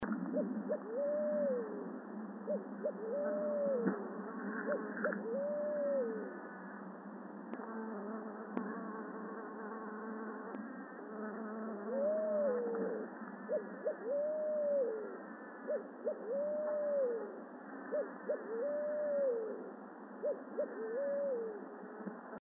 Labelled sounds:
Pale-vented Pigeon (Patagioenas cayennensis)
- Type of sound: song
- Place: Barão de Cocais, Minas Gerais State, Brazil
- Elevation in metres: 1
- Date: 2010-06-08 07:13